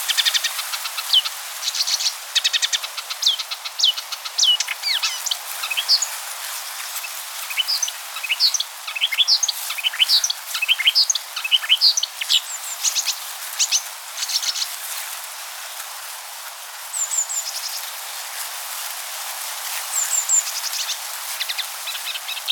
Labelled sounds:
Marsh Warbler (Acrocephalus palustris)
- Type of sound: song